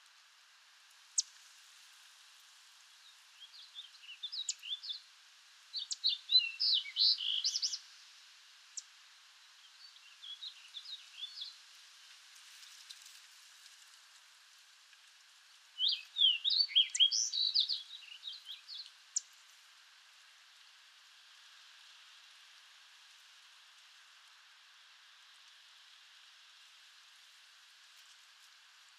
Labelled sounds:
Slate-colored Fox Sparrow (Passerella schistacea)